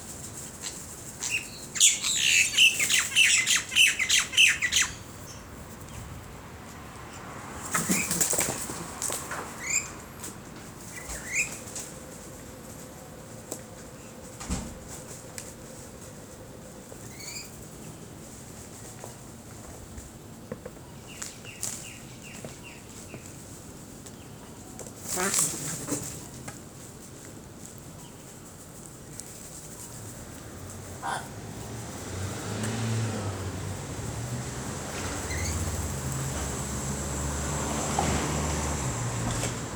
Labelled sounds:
Australian White Ibis (Threskiornis molucca)
- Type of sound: call